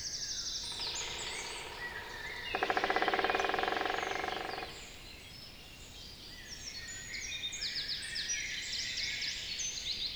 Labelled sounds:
White-backed Woodpecker (Dendrocopos leucotos)
- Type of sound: drumming